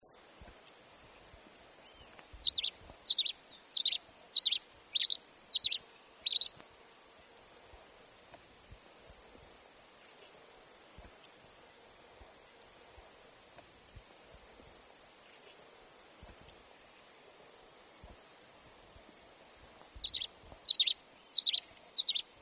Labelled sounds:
Grey-hooded Sierra Finch (Phrygilus gayi)
- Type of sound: song
- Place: Farellones-Valle Nevado Road, Chile
- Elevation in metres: 2400
- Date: 2007-12-23 07:00